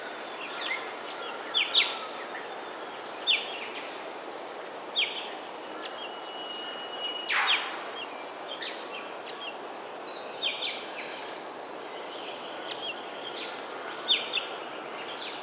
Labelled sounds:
White-cheeked Honeyeater (Phylidonyris niger)
- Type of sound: call
- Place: Mooloolah River NP, Sippy Downs, Queensland, Australia
- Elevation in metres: 10
- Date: 2015-07-08 07:14